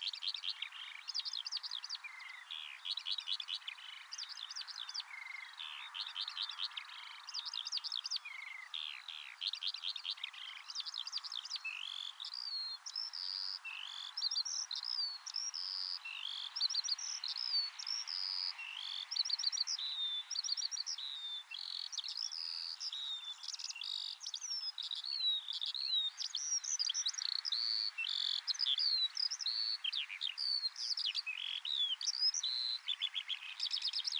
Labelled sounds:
Eurasian Skylark (Alauda arvensis)
- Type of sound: song